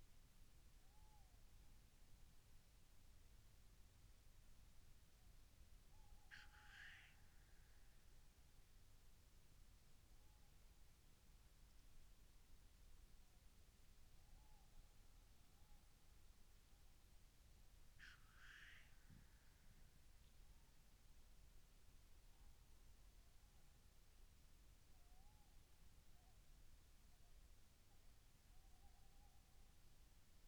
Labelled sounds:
Black Grouse (Lyrurus tetrix)